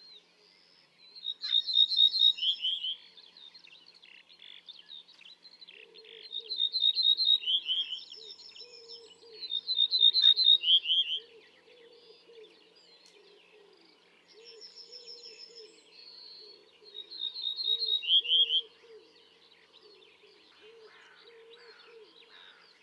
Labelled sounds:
Ortolan Bunting (Emberiza hortulana)
- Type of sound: song